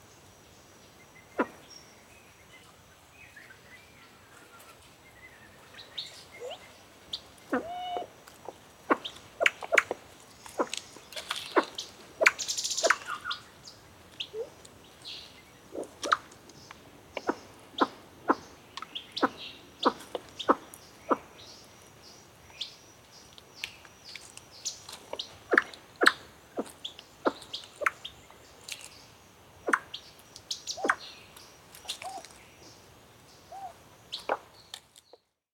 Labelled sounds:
Siamese Fireback (Lophura diardi)
- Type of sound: call